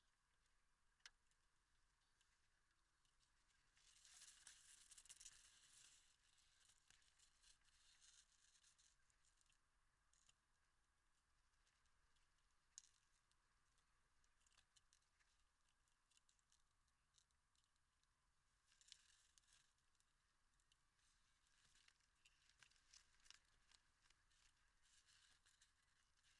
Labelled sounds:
Audubon's Warbler (Setophaga auduboni)
- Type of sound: call